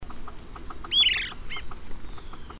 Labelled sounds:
Scaled Woodcreeper (Lepidocolaptes squamatus)
- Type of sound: call
- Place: Conceicao de Ibitipoca, MG, Brazil
- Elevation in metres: 1500
- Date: 2001-03-14 12:40
- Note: edge of montane forest